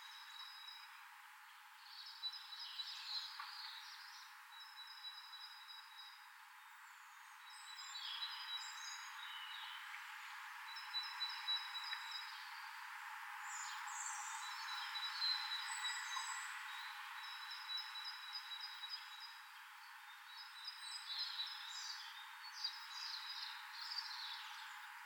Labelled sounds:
Great Tit (Parus major)
- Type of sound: call